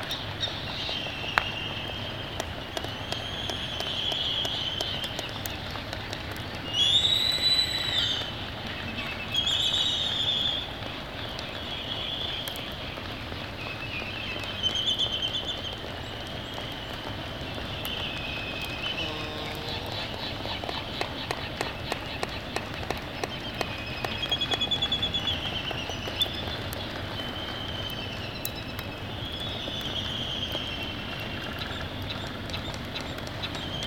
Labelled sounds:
Laysan Albatross (Phoebastria immutabilis)